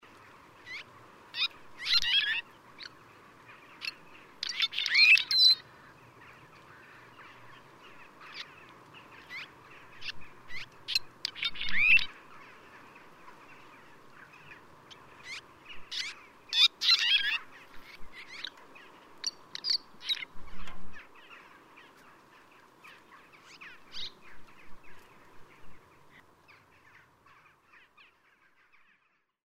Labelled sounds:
Red-rumped Swallow (Cecropis daurica)
- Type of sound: call
- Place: Ypsonas, Limassol, Cyprus
- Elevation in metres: 220
- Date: 2013-09-02 17:00
- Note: Flock of birds perched on a wire. Age and sex of the birds recorded unknown. Equipment used: Telinga Pro7 Stereo Dat Mic, Sound devices 702